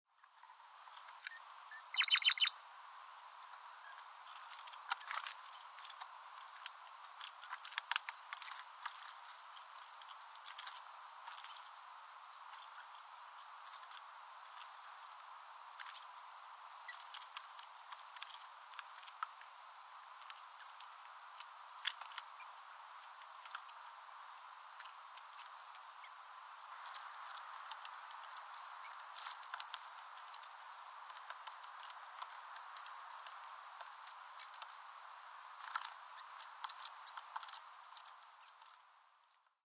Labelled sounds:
Willow Tit (Poecile montanus)
- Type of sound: call
- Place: Saunja, Noarootsi Parish, Lääne maakond, Estonia
- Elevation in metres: 0
- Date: 2017-03-13 15:30